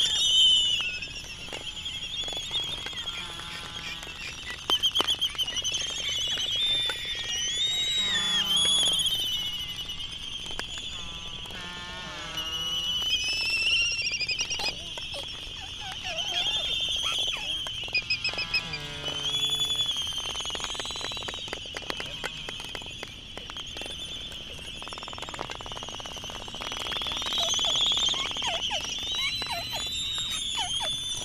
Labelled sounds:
Laysan Albatross (Phoebastria immutabilis)